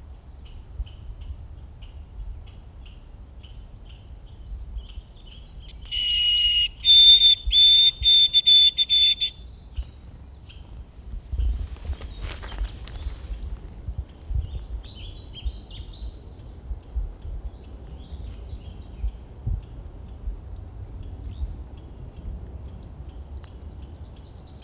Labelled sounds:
White-throated Sparrow (Zonotrichia albicollis)
- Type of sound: song